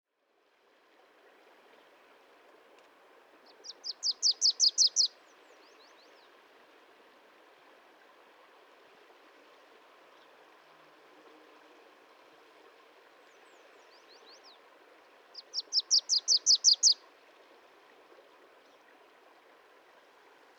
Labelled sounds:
Wilson's Warbler (Cardellina pusilla)
- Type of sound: song
- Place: Nome, Nome Census Area, Alaska, United States
- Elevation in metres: 0
- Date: 2017-06-06 09:32